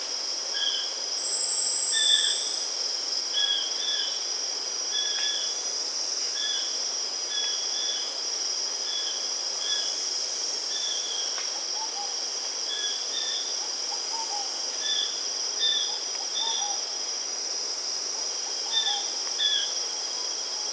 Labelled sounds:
Blue-fronted Parrotlet (Touit dilectissimus)
- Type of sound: flight call
- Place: RNA Arrierito Anqioqueño, Anorí, Antioquia, Colombia
- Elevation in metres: 1600
- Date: 2020-03-11 08:30